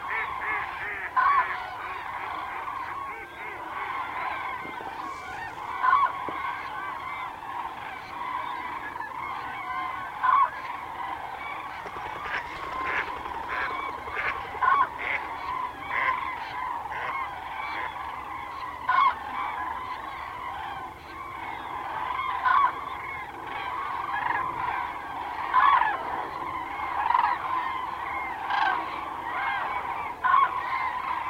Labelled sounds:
Common Crane (Grus grus)
- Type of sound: call